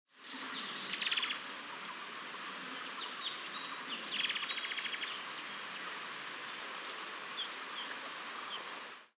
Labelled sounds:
Long-tailed Sibia (Heterophasia picaoides)
- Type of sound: call
- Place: Eagle Nest, Sessni area and lower, Arrunachal Pradesh, India
- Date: 2018-04-02 14:00